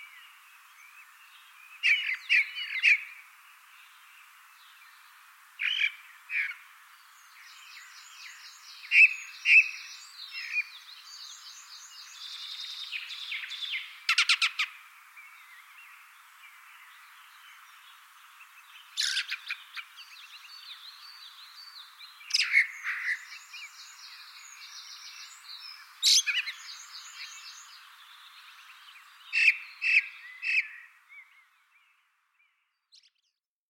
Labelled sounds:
Ring Ouzel (Turdus torquatus)
- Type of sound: song